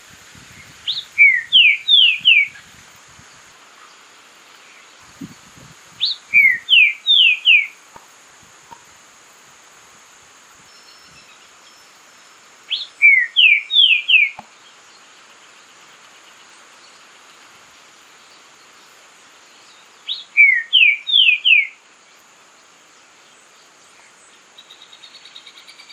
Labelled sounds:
Green-winged Saltator (Saltator similis)
- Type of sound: song
- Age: adult
- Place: Santa Rita do Novo Destino, Goiás, Chácara Jayrson, Brazil
- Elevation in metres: 500
- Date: 2020-06-20 10:35